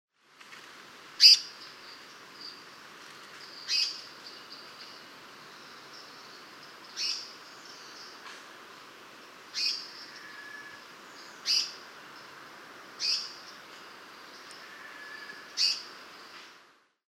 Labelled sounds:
African Paradise Flycatcher (Terpsiphone viridis)
- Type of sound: call
- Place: Magamba forest reserve, Tanga, Tanzania
- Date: 2019-11-02 09:30